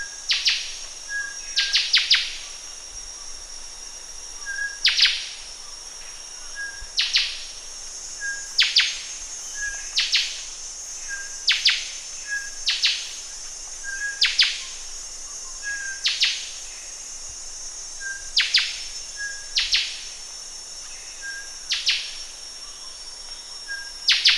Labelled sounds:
Maroon-breasted Philentoma (Philentoma velata)
- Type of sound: song